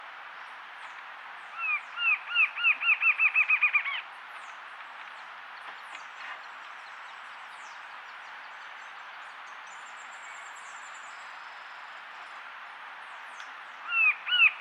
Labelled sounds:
Rufous-capped Antshrike (Thamnophilus ruficapillus)
- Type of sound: call
- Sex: male
- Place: Doctor Manuel Belgrano, Jujuy, Argentina
- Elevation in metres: 1900
- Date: 2015-05-16 11:30
- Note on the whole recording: Camino de Termas de Reyes a Lagunas de Yala - Parque Provincial Potrero de Yala - Jujuy - Argentina